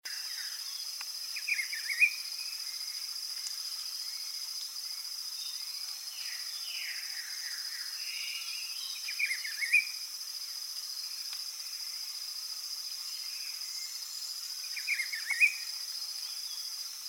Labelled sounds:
Rufous-browed Peppershrike (Cyclarhis gujanensis)
- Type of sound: song
- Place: Noaya, Madre de Dios, Peru
- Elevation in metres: 280
- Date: 2005-11-21 05:30
- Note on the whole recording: Response to playback from an unseen bird about 5m up in lianas along trunk of tree. Three different song types in this bird's repertoire. The bird was visually confirmed to be a 'gujanensis'-plumaged bird